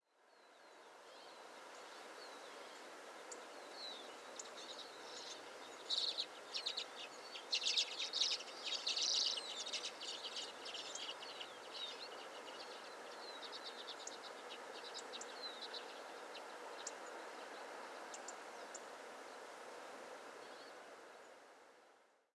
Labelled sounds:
Common Redpoll (Acanthis flammea)
- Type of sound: flight call
- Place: Landsort, Nynäshamn Municipality, Stockholms län, Sweden
- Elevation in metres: 10
- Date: 2022-10-30 07:00